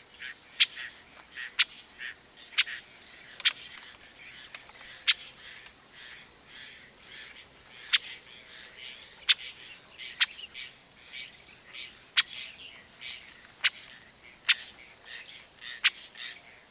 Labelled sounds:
Orchard Oriole (Icterus spurius)
- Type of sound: call